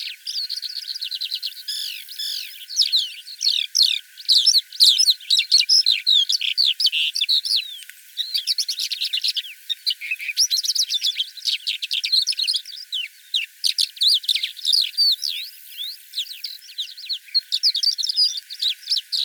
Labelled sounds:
White-winged Lark (Alauda leucoptera)
- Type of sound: song